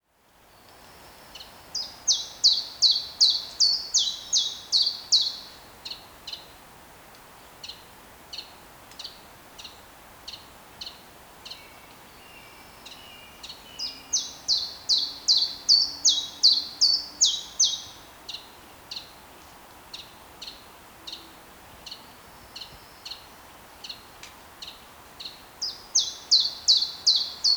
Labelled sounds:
Common Chiffchaff (Phylloscopus collybita)
- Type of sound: song
- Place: Galscherlend, Schlins, Walgau, Vorarlberg, Austria
- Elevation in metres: 600
- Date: 2021-07-11 08:55